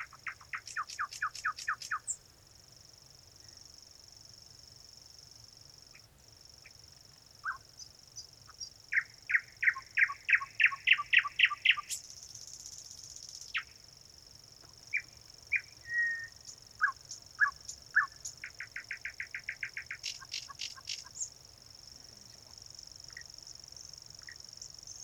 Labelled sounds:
Thrush Nightingale (Luscinia luscinia)
- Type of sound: song